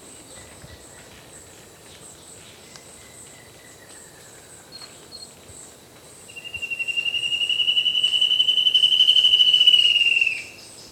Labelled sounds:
Spot-backed Antshrike (Hypoedaleus guttatus)